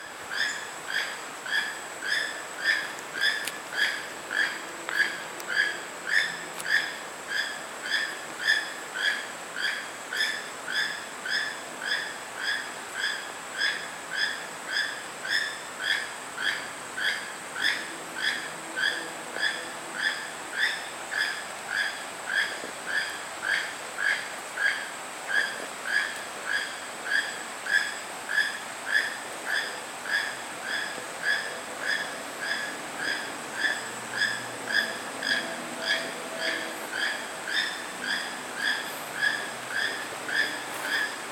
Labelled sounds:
Keel-billed Toucan (Ramphastos sulfuratus)
- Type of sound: call
- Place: La Selva, Heredia, Costa Rica
- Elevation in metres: 80
- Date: 2018-12-30 15:04